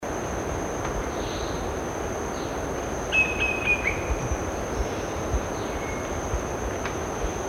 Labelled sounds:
Cinnamon Woodpecker (Celeus loricatus)
- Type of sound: song
- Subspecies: loricatus
- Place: Pichincha: Río Guaycuyacu, Ecuador
- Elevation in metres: 515
- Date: 2004-02-23 08:15